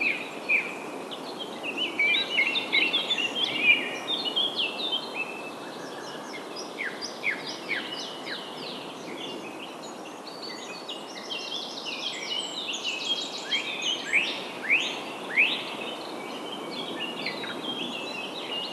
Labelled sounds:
Song Thrush (Turdus philomelos)
- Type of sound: song